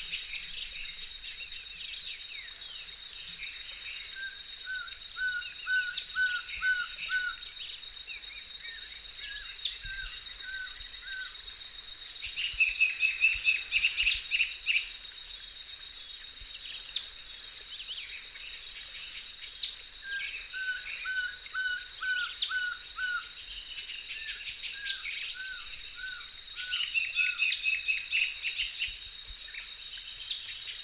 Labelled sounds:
Black-throated Trogon (Trogon rufus)
- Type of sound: song